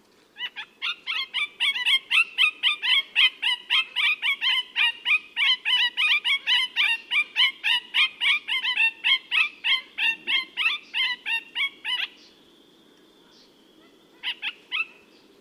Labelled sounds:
Horned Parakeet (Eunymphicus cornutus)
- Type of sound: call